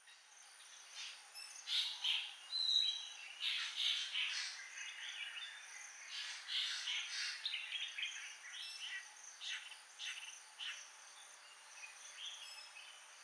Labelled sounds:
White-crowned Robin-Chat (Cossypha albicapillus)
- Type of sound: call, song
- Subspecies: albicapillus
- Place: Le Firdou, Kolda, Casamance, Senegal
- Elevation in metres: 10
- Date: 2017-05-18 07:00